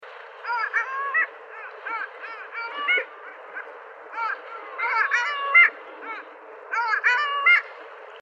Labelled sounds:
Long-tailed Duck (Clangula hyemalis)
- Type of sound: call, song
- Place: Władysławowo, Pomorskie Voivodeship, Poland
- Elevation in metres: 0
- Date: 2014-02-27 09:00
- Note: Group of birds swimming in the harbour